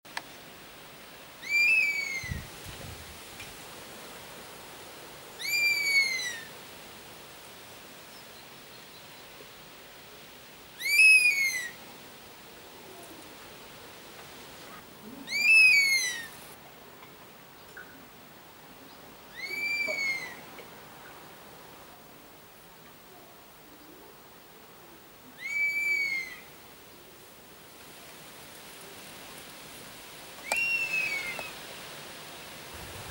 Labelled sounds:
European Honey Buzzard (Pernis apivorus)
- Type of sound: call
- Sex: male
- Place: Soutelo de Aguiar, Vila Pouca de Aguiar Municipality, Vila Real, Portugal
- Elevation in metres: 850
- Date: 2013-08-31 09:00